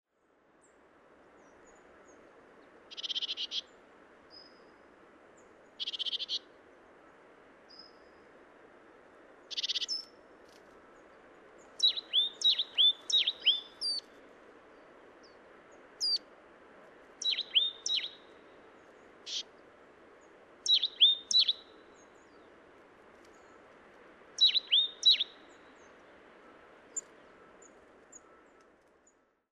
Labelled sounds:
Coal Tit (Periparus ater)
- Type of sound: call, song
- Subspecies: cypriotes
- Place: Troodos, Limassol, Cyprus
- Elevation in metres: 1700
- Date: 2018-11-21 10:00